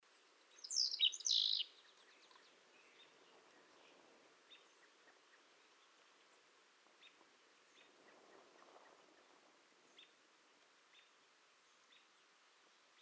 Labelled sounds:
Mexican Chickadee (Poecile sclateri)
- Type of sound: call
- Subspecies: eidos
- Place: Crest Trail, Chiricahua Mountains, United States
- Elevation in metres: 2700
- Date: 2015-05-20 09:33